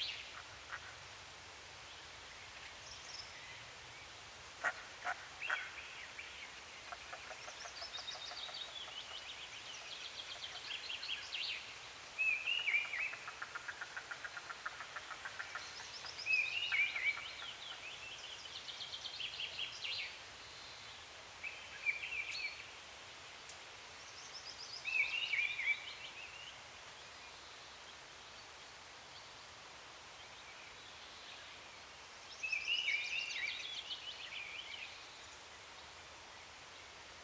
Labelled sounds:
Common Merganser (Mergus merganser)
- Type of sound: flight call